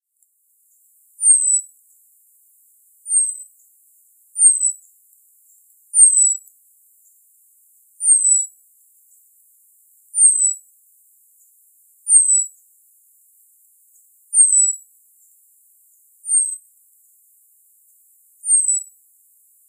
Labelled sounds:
European Robin (Erithacus rubecula)
- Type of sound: call
- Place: Riesewohld, Dithmarschen, Schleswig-Holstein, Germany
- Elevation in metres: 30
- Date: 2011-05-08
- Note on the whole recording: Part of 8-KHz call row (lower frequencies filtered away), recorded at May 8th, 2011, 7.34 in the Riesewohld forest, Northern Germany, in wet dedicuous forest